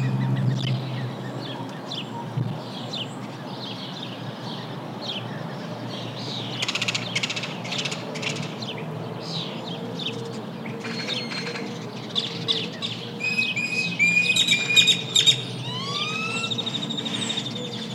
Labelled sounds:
Great-tailed Grackle (Quiscalus mexicanus)
- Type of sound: song